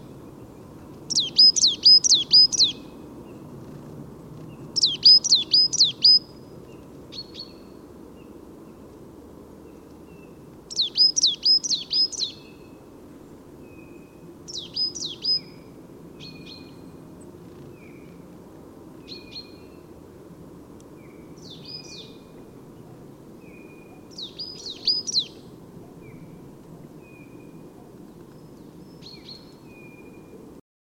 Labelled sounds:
Coal Tit (Periparus ater)
- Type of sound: song